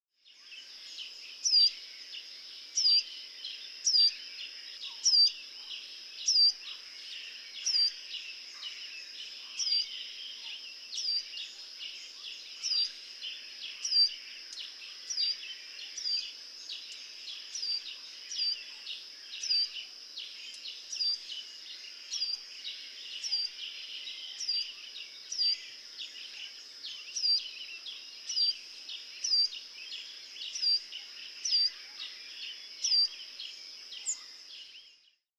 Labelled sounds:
Collared Sunbird (Hedydipna collaris)
- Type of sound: call
- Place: Kabompo gorge, North-Western province, Zambia
- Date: 2019-09-17 06:00